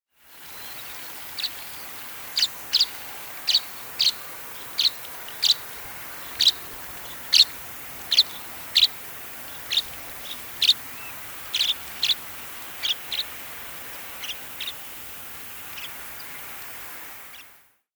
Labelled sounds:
Tree Swallow (Tachycineta bicolor)
- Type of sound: flight call
- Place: Tijuana Slough NWR, trail from south end of 5th street, Imperial Beach, California, United States
- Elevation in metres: 0
- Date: 2020-12-07 08:32